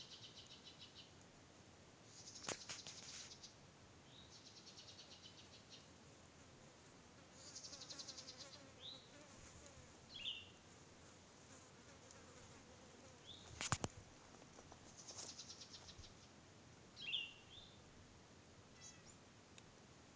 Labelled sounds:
Blue-headed Vireo (Vireo solitarius)
- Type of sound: call, song, interaction calls
- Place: Appalachian Trail btwn Russell and Spence Fields, Great Smoky Mountains National Park, Blount County, Tennessee, United States
- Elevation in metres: 1500
- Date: 2015-05-13 13:51